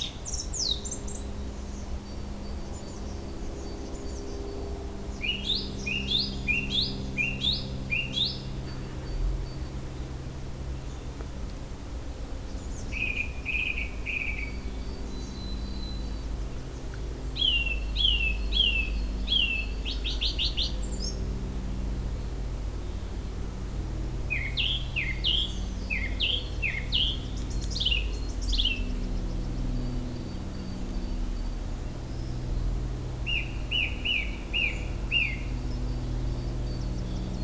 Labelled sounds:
Song Thrush (Turdus philomelos)